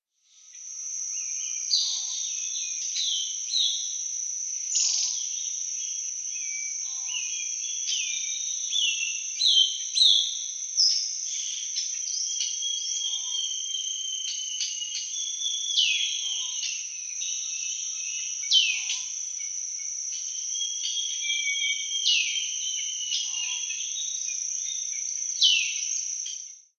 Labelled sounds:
Red-headed Manakin (Ceratopipra rubrocapilla)
- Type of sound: call, calls
- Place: Pantiacolla Lodge, Madre de Dios, Peru
- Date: 2009-07-29 07:30
- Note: ID certainty 100%. (Archiv. tape 546 side A track 62 seq. B)